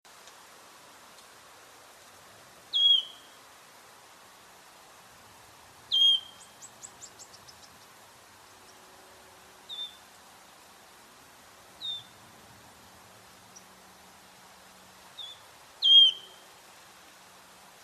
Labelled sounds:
Wood Warbler (Phylloscopus sibilatrix)
- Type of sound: call
- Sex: female, male
- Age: juvenile
- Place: Heiligenberg (Heidelberg), Karlsruhe, Baden-Württemberg, Germany
- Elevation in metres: 440
- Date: 2019-07-07 15:18